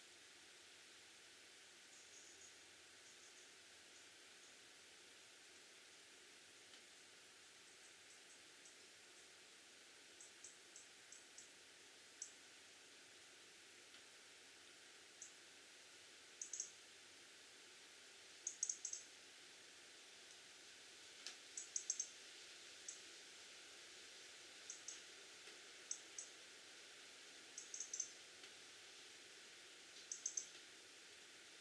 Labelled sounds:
European Robin (Erithacus rubecula)
- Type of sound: call
- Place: Edsgatan, Karlstad, Värmlands län, Sweden
- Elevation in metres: 60
- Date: 2020-10-07 05:00